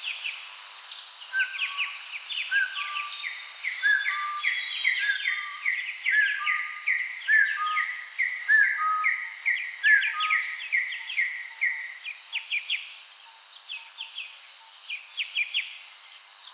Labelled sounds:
Malayan Partridge (Arborophila campbelli)
- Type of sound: song